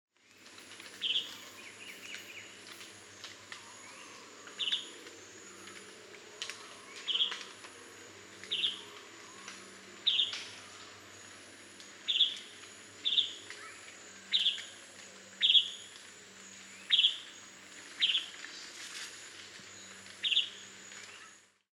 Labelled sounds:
White-breasted Wood Wren (Henicorhina leucosticta)
- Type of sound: call
- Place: Pipeline road, Panama
- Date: 2015-02-25 8:00